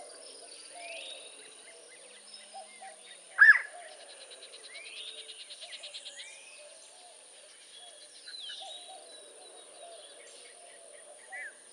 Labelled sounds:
Elegant Quail (Callipepla douglasii)